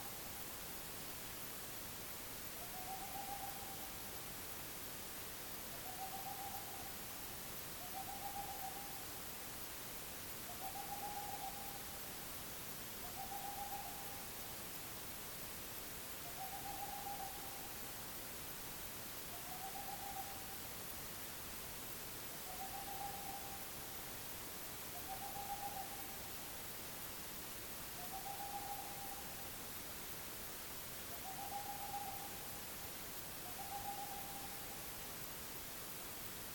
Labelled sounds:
Boreal Owl (Aegolius funereus)